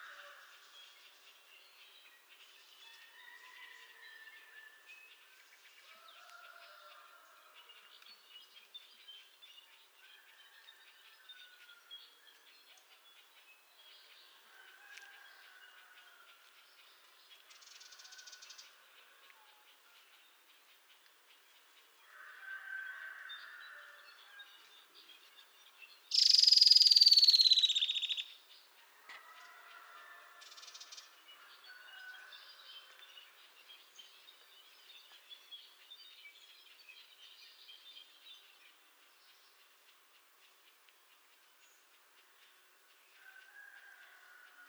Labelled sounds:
White-striped Woodcreeper (Lepidocolaptes leucogaster)
- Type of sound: song